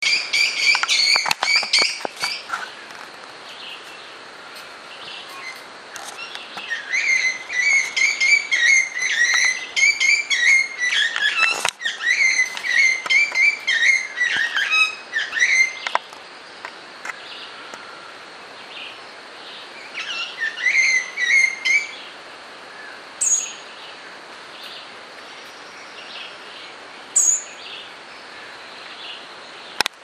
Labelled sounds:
Blue-bellied Parrot (Triclaria malachitacea)
- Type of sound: song
- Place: PN Aparados da Serra, Brazil
- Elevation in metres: 200
- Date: 2016-11-23 07:00